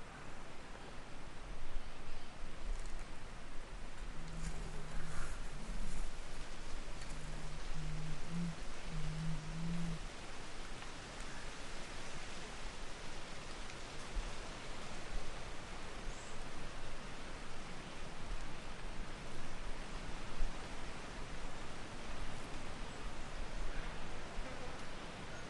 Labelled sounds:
Bare-faced Curassow (Crax fasciolata)
- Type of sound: song